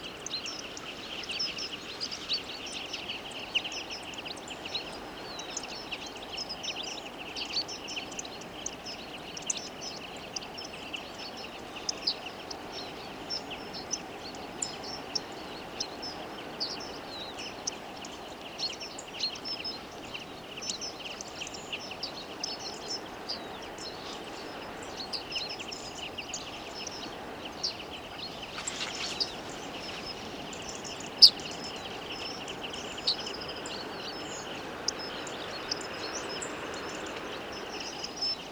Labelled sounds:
Yellowhammer (Emberiza citrinella)
- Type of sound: flight call
- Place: Arrondissement de Quimper (near Cléden-Cap-Sizun), Finistere, Brittany, France
- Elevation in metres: 40
- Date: 2023-11-07 08:30